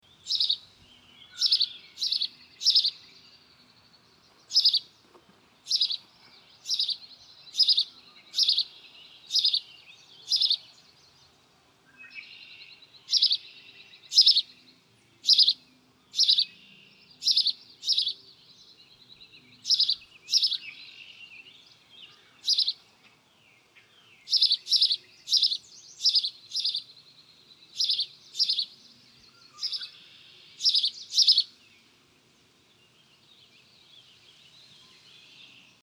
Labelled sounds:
House Sparrow (Passer domesticus)
- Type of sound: call, song
- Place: HBHS Hollis, Hillsborough County, New Hampshire, United States
- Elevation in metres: 130
- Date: 2020-05-24 09:30